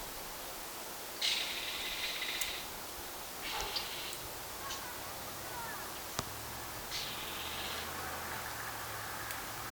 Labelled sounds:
Belted Kingfisher (Megaceryle alcyon)
- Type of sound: call
- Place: Cut Bank, Glacier County, Montana, United States
- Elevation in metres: 1100
- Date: 2017-09-04 18:21
- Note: Amplified. High pass filter 6db